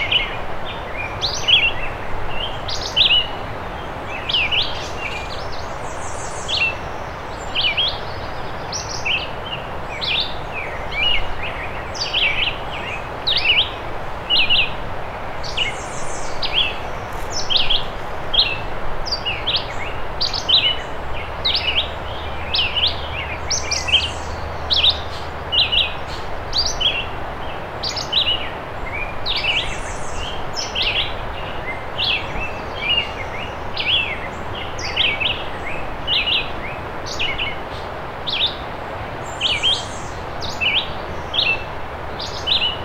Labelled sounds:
Red-eyed Vireo (Vireo olivaceus)
- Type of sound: song